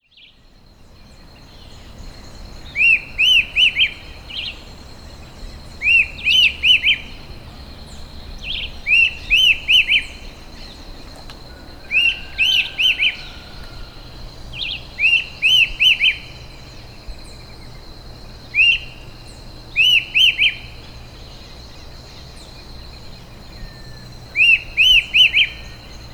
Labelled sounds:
Rufous-tailed Attila (Attila phoenicurus)
- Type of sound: song
- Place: Miracatu, São Paulo, Brazil
- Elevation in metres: 700
- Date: 2021-01-16 07:00